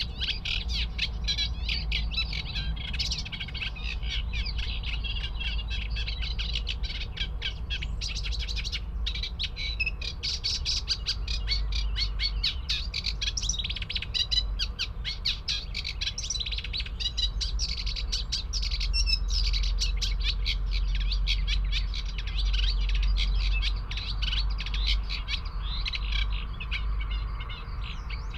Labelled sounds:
Eurasian Reed Warbler (Acrocephalus scirpaceus)
- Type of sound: song